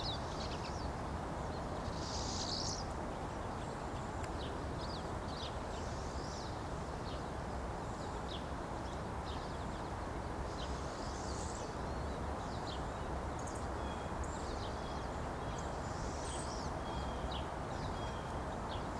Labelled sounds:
Pine Siskin (Spinus pinus)
- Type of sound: call
- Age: adult
- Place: Wildcat Falls Conservation Area, Merrimack, United States
- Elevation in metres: 60
- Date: 2023-12-23 09:43
- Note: Several siskins in a mixed flock of goldfinches and house finches, moving through suburban yards